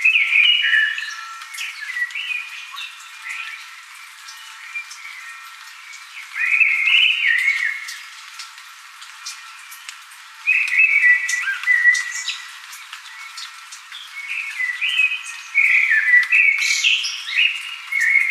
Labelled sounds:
Common Blackbird (Turdus merula)
- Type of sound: song